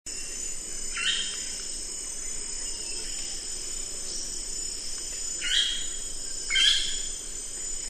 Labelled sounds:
Checker-throated Woodpecker (Chrysophlegma mentale)
- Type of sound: call
- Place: Matan, West Kalimantan, Borneo, Indonesia
- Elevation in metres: 60
- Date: 1999-09-20